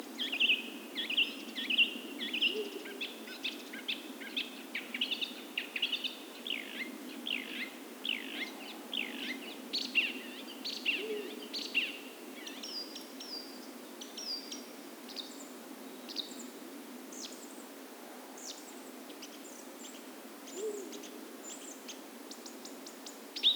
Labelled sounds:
Song Thrush (Turdus philomelos)
- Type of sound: song
- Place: Groß-Gerau (near Biebesheim am Rhein), Darmstadt, Hessen, Germany
- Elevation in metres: 90
- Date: 2024-03-20 19:30